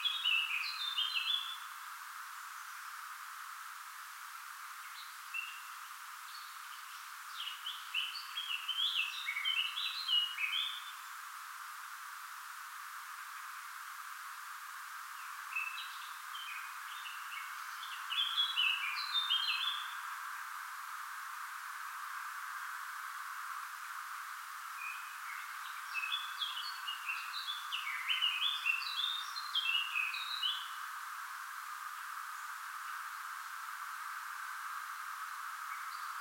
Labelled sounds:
Eurasian Blackcap (Sylvia atricapilla)
- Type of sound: song